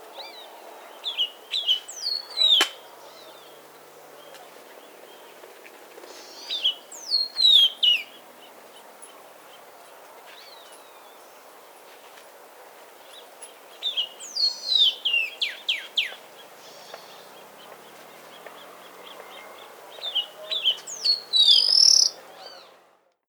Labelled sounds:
Vermilion Cardinal (Cardinalis phoeniceus)
- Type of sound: song
- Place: Santuario de Flora y Fauna Los Flamencos, La Guajira, Colombia
- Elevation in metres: 0
- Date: 2018-12-05 09:00